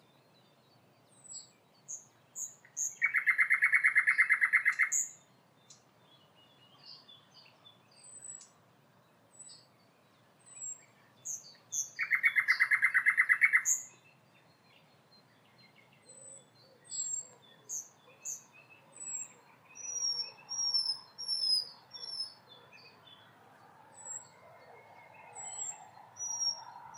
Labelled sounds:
Thrush Nightingale (Luscinia luscinia)
- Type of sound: song
- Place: Oder-Spree (near Storkow), Brandenburg, Germany
- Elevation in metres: 40
- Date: 2022-05-09 05:40